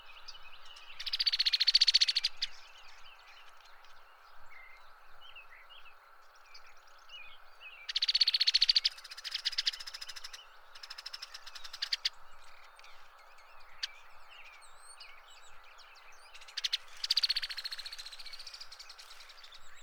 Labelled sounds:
Brown-headed Cowbird (Molothrus ater)
- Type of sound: call
- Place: Roark's Cove, Franklin County, Tennessee, United States
- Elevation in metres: 310
- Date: 2008-05-13 19:25